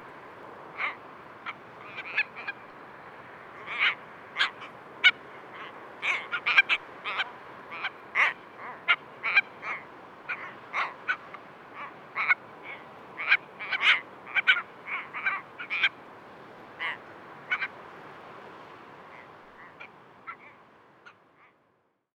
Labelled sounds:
Red-tailed Tropicbird (Phaethon rubricauda)
- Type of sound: call